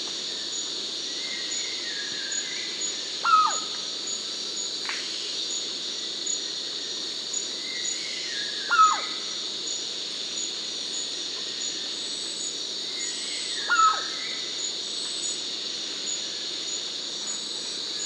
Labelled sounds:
Bornean Banded Pitta (Hydrornis schwaneri)
- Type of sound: song